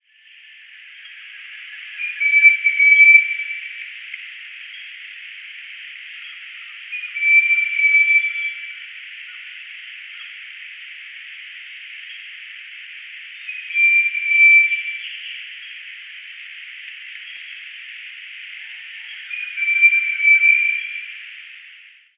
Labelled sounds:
Rusty-breasted Wren-Babbler (Gypsophila rufipectus)
- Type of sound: song
- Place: Kutapanjang, Kabupaten Gayo Lues, Aceh, Indonesia
- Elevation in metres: 2000
- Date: 2017-04-21 10:53
- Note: Same individual as XC396597 Recording equipment: Marantz PMD-661 mkIII / Sennheiser ME 67 Recording modified with Audacity 2.2.0: - normalized (-0.50 dB) - high pass filter (2000 Hz / rolloff 48 dB) - low pass filter (3000 Hz / rolloff 48 dB) - fade in /fade out